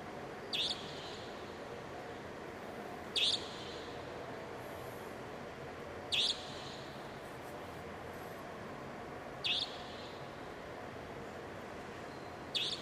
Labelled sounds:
Savanna Nightjar (Caprimulgus affinis)
- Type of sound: song